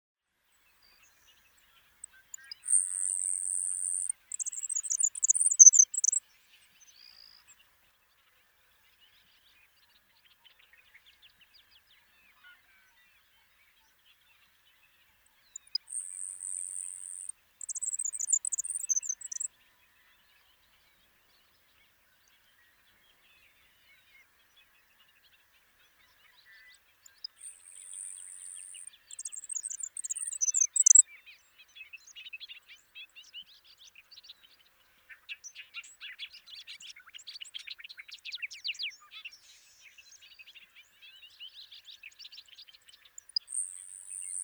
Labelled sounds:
Grasshopper Sparrow (Ammodramus savannarum)
- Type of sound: song
- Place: Pembina Trail State Natural Area, Polk County, Minnesota, United States
- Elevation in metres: 320
- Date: 2011-05-29 14:03